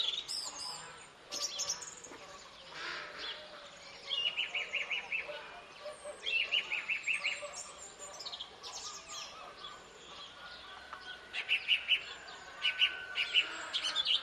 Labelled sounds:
Song Thrush (Turdus philomelos)
- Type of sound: song